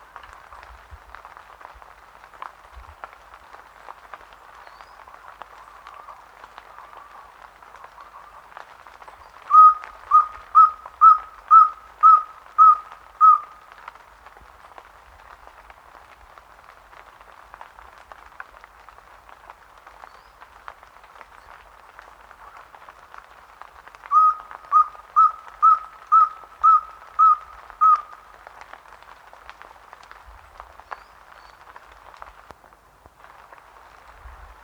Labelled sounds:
Pale-billed Antpitta (Grallaria carrikeri)
- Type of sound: song